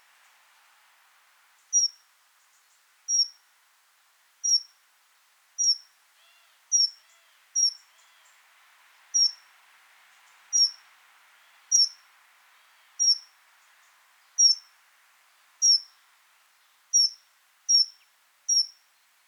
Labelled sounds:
Dunnock (Prunella modularis)
- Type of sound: call